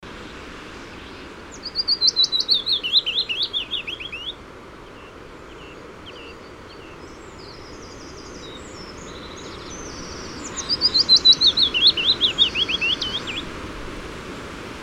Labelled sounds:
Willow Warbler (Phylloscopus trochilus)
- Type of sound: song
- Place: Ryedale District (near West Lutton), North Yorkshire, England, United Kingdom
- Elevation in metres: 100
- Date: 2008-05-04 06:47